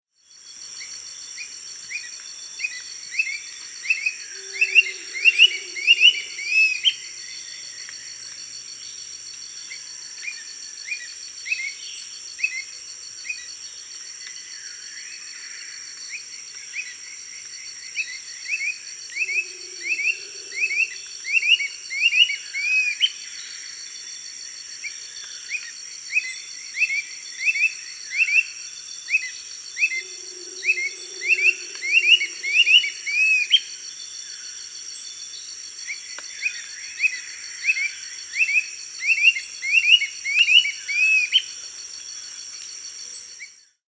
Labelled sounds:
Bright-rumped Attila (Attila spadiceus)
- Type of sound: song
- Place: La Selva biological station, Heredia, Costa Rica
- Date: 2010-03-13 05:45